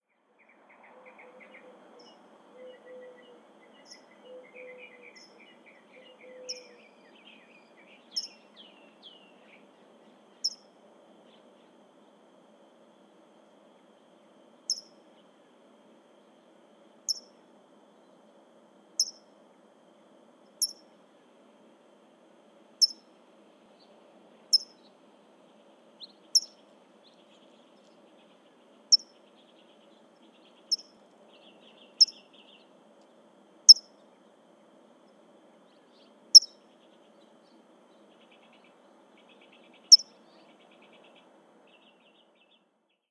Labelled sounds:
California Towhee (Melozone crissalis)
- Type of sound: call
- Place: Templeton, San Luis Obispo County, California, United States
- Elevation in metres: 260
- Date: 2022-07-16 8:53